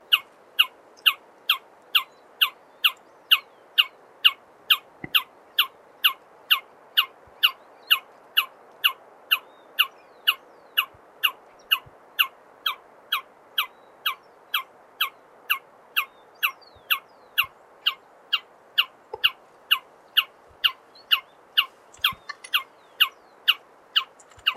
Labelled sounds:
Ampay Tapaculo (Scytalopus whitneyi)
- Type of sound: song
- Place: Huanipaca Road, Peru
- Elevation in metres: 3300